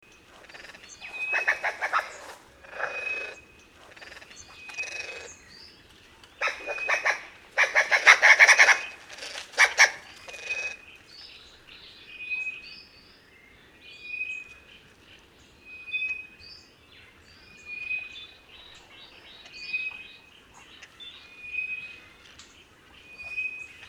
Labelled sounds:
Livingstone's Turaco (Tauraco livingstonii)
- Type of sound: call
- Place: Gwalagwala Trail, St Lucia area, Kwazulu-Natal, South Africa
- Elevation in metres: 30
- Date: 2015-09-29 09:10
- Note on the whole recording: calls from four birds interacting while feeding high in trees in dense forest on sandy soil